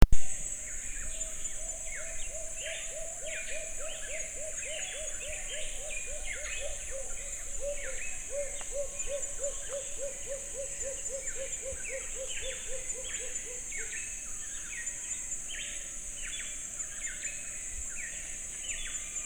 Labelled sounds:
Palau Fruit Dove (Ptilinopus pelewensis)
- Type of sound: song
- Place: Crocodile Road, Peleliu, Palau
- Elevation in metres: 10
- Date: 2012-11-24 05:30